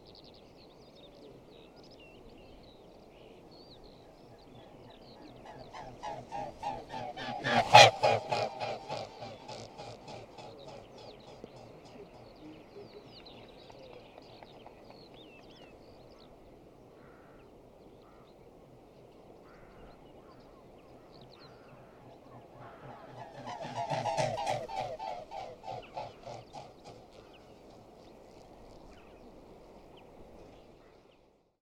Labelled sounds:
Mute Swan (Cygnus olor)
- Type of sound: flight call